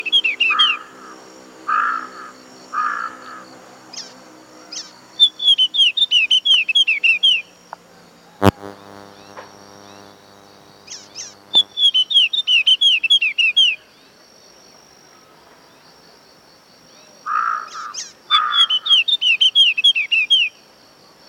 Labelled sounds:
Large-billed Crow (Corvus macrorhynchos)
- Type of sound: call
- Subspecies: macrorhynchos
- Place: Kelimutu, Kabupaten Ende, Nusa Tenggara Timur, Indonesia
- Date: 1998-08-22
- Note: "Southern Jungle Crow" Corvus macrorhynchos in the new fieldguide to the Birds of the Indonesian archipelago (2016) p. 318